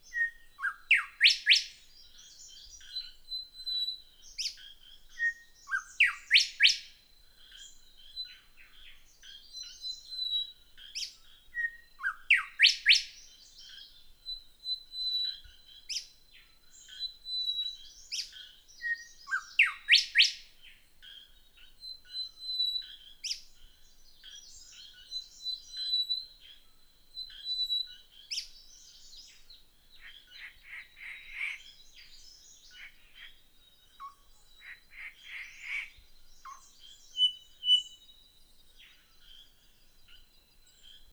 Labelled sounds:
Hooded Whistler (Pachycephala implicata)
- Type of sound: song